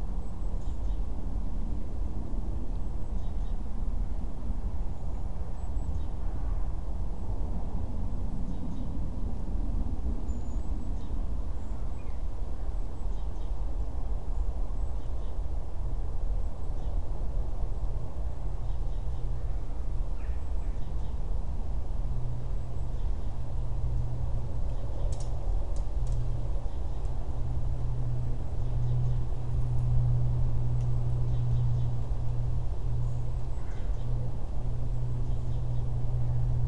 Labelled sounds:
Great Tit (Parus major)
- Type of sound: song